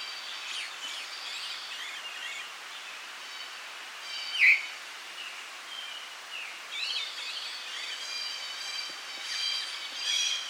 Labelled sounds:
Veery (Catharus fuscescens)